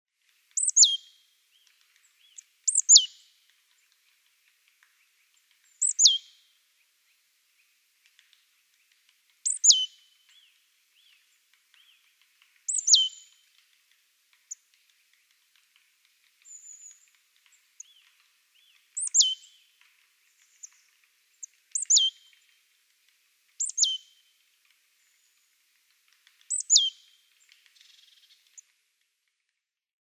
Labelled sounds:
Marsh Tit (Poecile palustris)
- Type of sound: alarm call
- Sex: male
- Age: adult
- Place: Gmina Lwówek Śląski (near Górczyca), Lwówek Śląski County, Lower Silesian Voivodeship, Poland
- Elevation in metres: 260
- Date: 2024-02-08 9:00